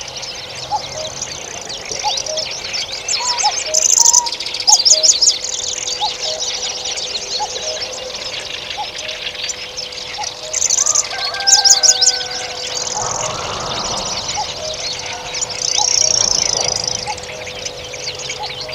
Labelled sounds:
Pallas's Grasshopper Warbler (Helopsaltes certhiola)